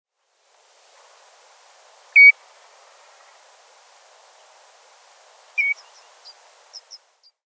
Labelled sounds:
Eurasian Dotterel (Charadrius morinellus)
- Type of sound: call
- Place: Flatruet, Härjedalen, Jämtlands län, Sweden
- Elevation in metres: 950
- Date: 2022-06-01 21:30